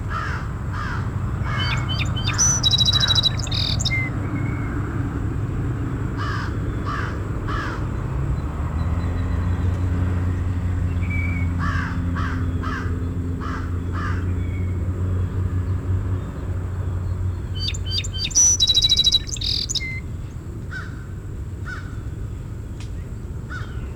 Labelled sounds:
Song Sparrow (Melospiza melodia)
- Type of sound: song